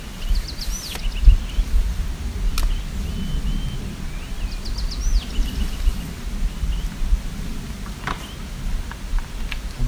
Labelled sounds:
Greater Pewee (Contopus pertinax)
- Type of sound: song
- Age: adult
- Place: Cañada de El Pinal, Sierra Fría, Mexico
- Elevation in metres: 2600
- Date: 2017-05-27 17:30